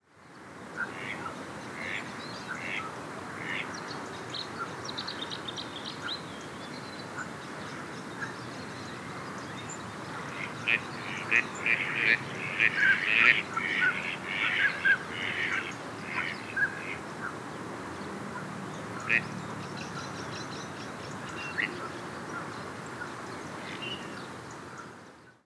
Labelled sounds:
Gadwall (Mareca strepera)
- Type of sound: call
- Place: Luz de Tavira, Tavira, Faro, Portugal
- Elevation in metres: 0
- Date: 2022-02-11 18:08